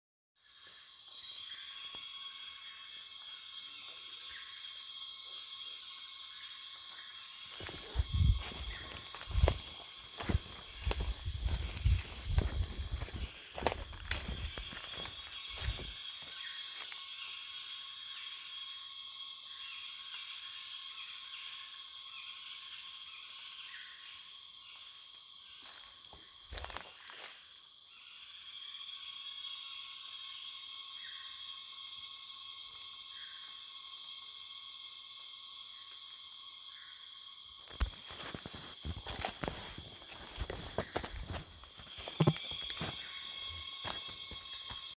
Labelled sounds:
Common Paradise Kingfisher (Tanysiptera galatea)
- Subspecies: nais
- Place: Manusela National Park, Seram, Maluku, Indonesia
- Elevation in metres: 1400
- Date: 2019-07-01 17:00